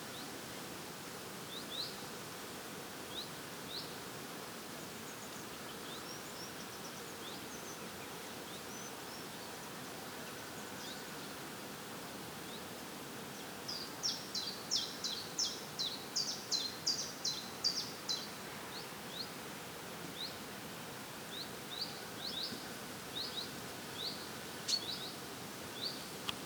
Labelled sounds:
Common Chiffchaff (Phylloscopus collybita)
- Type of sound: song